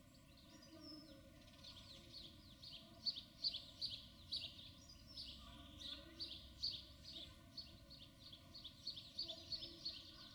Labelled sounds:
House Sparrow (Passer domesticus)